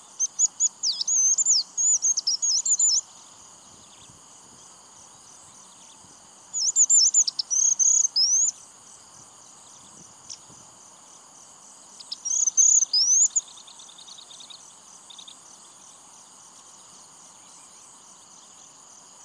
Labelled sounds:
Indochinese Bush Lark (Mirafra erythrocephala)
- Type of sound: song